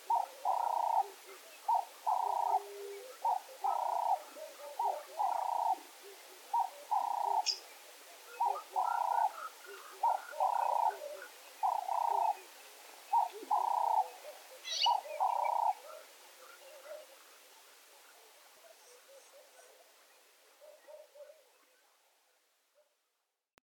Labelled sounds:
Ring-necked Dove (Streptopelia capicola)
- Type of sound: call